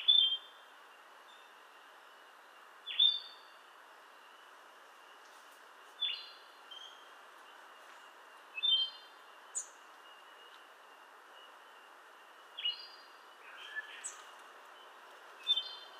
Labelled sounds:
Andean Solitaire (Myadestes ralloides)
- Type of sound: song